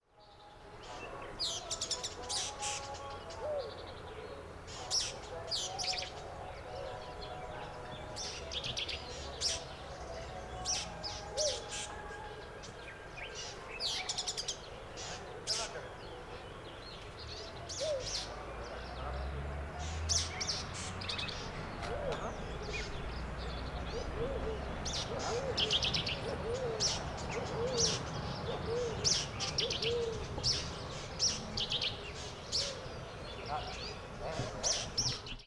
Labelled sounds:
Rattling Cisticola (Cisticola chiniana)
- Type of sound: call
- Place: Haile Resort, Lake Ziway, Ethiopia
- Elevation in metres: 1600
- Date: 2019-04-01 08:30